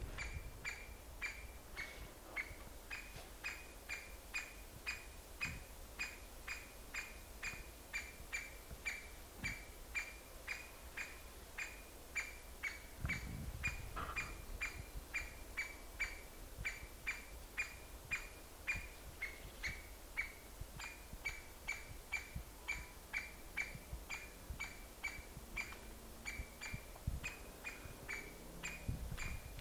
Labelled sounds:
White-backed Woodpecker (Dendrocopos leucotos)
- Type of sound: alarm call
- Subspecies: lilfordi
- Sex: male
- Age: adult
- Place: Pescasseroli, Provincia dell'Aquila, Abruzzo, Italy
- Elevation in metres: 1100
- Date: 2020-01-20 14:30
- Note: Adult male foraging and calling in mature beech forest at mid level. Temperature around zero degrees C. Recording not edited or modified